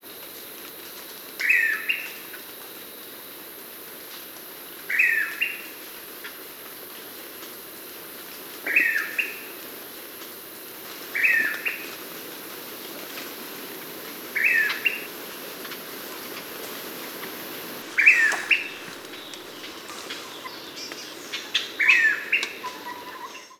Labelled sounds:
Blue Pitta (Hydrornis cyaneus)
- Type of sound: song
- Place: Mang Canh, Kon Tum Province, Vietnam
- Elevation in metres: 1200
- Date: 2013-01-09 08:51